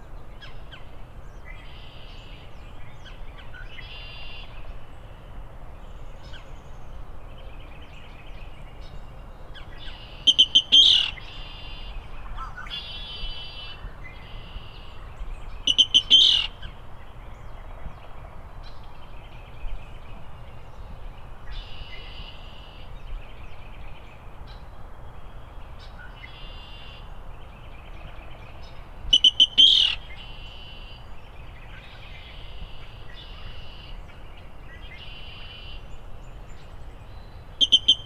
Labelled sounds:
Virginia Rail (Rallus limicola)
- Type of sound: call